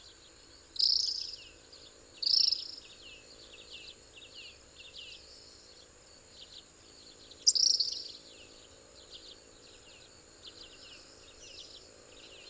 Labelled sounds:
Tropical Kingbird (Tyrannus melancholicus)
- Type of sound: song
- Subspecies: satrapa
- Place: Privanzas Los Mochis Ahome, Sinaloa, Mexico
- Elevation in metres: 10
- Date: 2019-08-02 07:00
- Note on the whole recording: wildtronics mono Amplified TAscam DR05